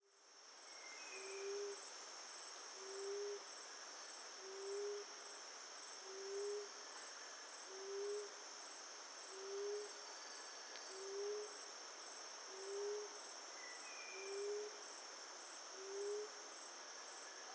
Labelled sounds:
Common Emerald Dove (Chalcophaps indica)
- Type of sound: call
- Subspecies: maxima
- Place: Chidiya Tapu Biological Park, South Andaman, India
- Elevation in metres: 40
- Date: 2022-12-11 14:30